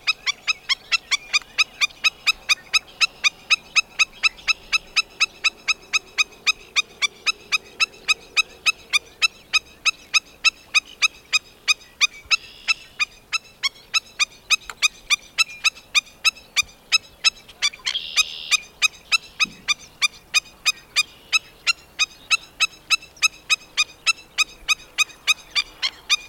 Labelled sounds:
Black-necked Stilt (Himantopus mexicanus)
- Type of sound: alarm call